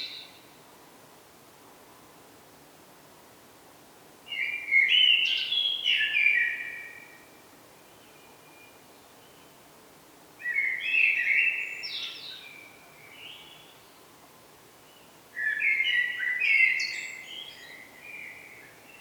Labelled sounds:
Common Blackbird (Turdus merula)
- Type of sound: song